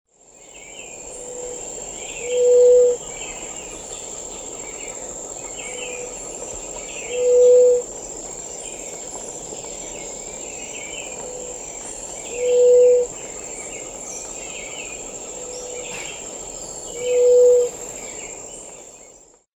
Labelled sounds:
Pallid Dove (Leptotila pallida)
- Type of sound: song
- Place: Esmeraldas: Playa de Oro, village and vicinity, Río Santiago, Ecuador
- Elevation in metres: 80
- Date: 1997-11-22